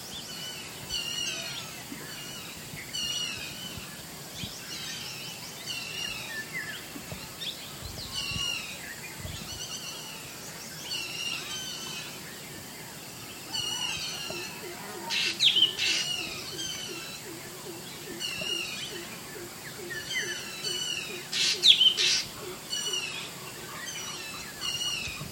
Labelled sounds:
Yellow-wattled Lapwing (Vanellus malabaricus)
- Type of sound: call
- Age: adult
- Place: Pench NP, Seoni, Madhya Pradesh, India
- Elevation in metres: 460
- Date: 2011-05-27 07:00